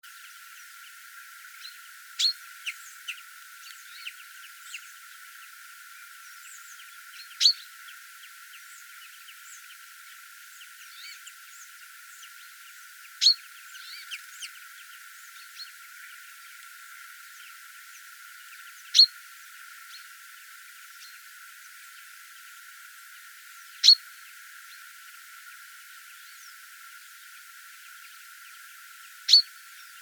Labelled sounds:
Common Chaffinch (Fringilla coelebs)
- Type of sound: autumn, call
- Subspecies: coelebs
- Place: Cheboksary, gorod Cheboksary, Chuvashia Republic, Russian Federation
- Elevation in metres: 150
- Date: 2014-09-21 08:00